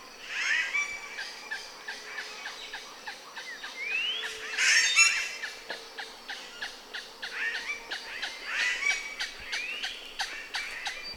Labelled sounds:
Mexican Cacique (Cassiculus melanicterus)
- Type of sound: call